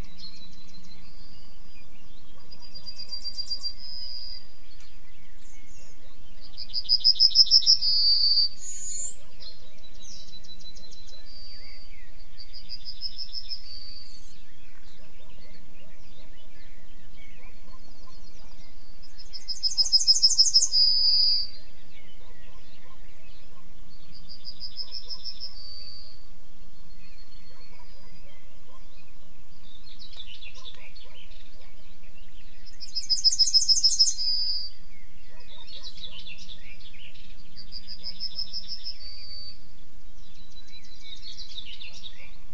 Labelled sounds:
Yellowhammer (Emberiza citrinella)
- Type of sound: song